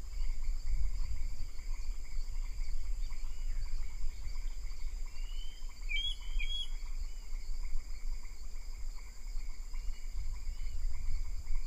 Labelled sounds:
Striped Cuckoo (Tapera naevia)
- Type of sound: song